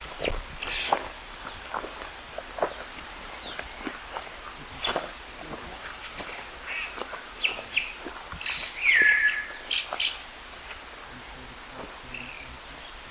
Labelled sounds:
Wetar Oriole (Oriolus finschi)
- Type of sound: song
- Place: Wetar Island, Indonesia
- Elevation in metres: 190
- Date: 2014-10-11 09:00
- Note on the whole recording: This taxa considered a separate species, Wetar Oriole